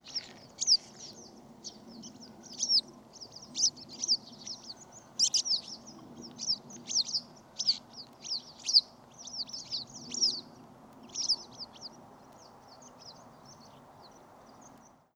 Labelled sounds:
Western Yellow Wagtail (Motacilla flava)
- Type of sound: flight call
- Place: Degernäs, Umeå, Västerbottens län, Sweden
- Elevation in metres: 10
- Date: 2019-08-11 09:00